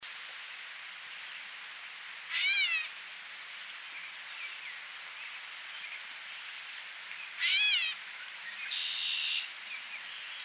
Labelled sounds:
Grey Catbird (Dumetella carolinensis)
- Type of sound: call
- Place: S of Old Mine Rd X Millbrook Rd, Delaware Water Gap area, Warren Co., NJ, United States
- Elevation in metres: 130
- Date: 2012-05-18 11:35
- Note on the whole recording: Natural calls from a bird about 2m up in dense rose bushes at edge of power line cut by creek